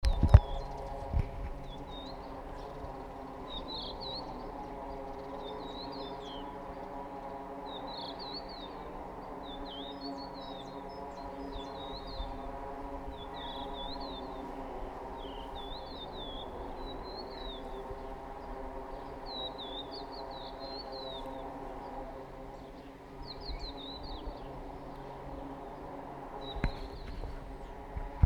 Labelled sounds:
Crested Lark (Galerida cristata)
- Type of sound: song
- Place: Gmina Gostyń (near Daleszyn), gostyński, wielkopolskie, Poland
- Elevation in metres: 110
- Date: 2019-05-01 08:30